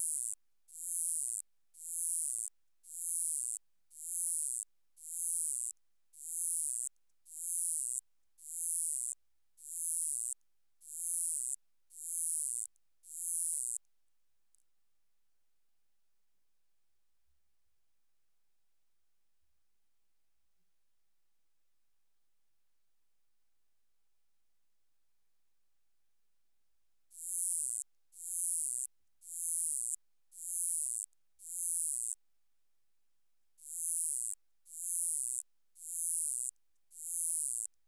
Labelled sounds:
Rough Saddle Bush-cricket (Uromenus rugosicollis)
- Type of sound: calling song